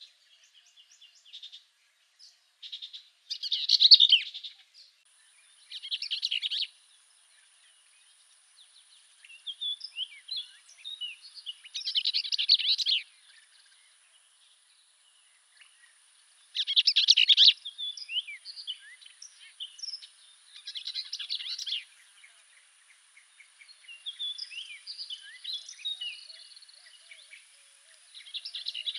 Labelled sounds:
Bell's Vireo (Vireo bellii)
- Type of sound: song